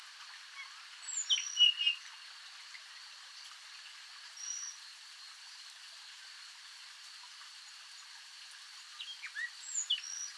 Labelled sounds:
Blue Mockingbird (Melanotis caerulescens)
- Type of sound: song
- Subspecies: caerulescens
- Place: SAn Agustin Etla, Lombriabono, Mexico
- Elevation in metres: 1700
- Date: 2023-07-02 18:37